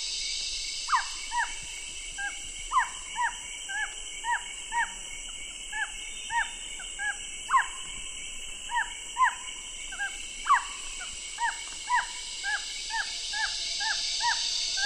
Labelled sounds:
Red-billed Dwarf Hornbill (Lophoceros camurus)
- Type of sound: call